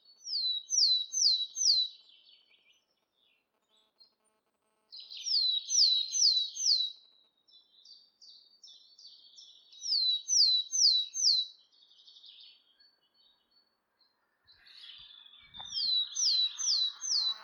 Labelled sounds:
Willow Tit (Poecile montanus)
- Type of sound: song
- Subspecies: rhenanus
- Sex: male
- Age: adult
- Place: Uelzen (near Oetzen), Niedersachsen, Germany
- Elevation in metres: 70
- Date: 2019-04-15 08:15